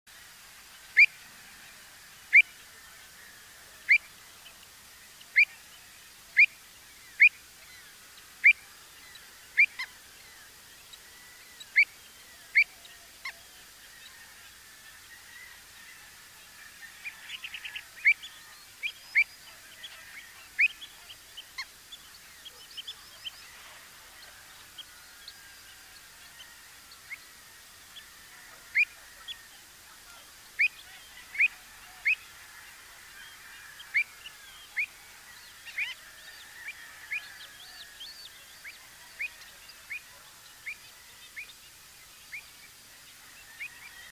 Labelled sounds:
Pied Avocet (Recurvirostra avosetta)
- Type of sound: begging call, call
- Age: juvenile
- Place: salinas de bonanza, sanlúcar de barrameda, cádiz, andalucía, Spain
- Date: 2016-08-07